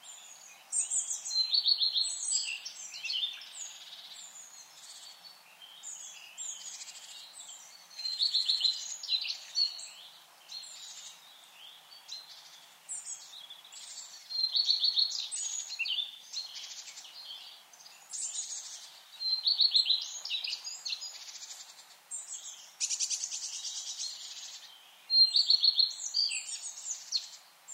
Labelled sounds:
Common Redstart (Phoenicurus phoenicurus)
- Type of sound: song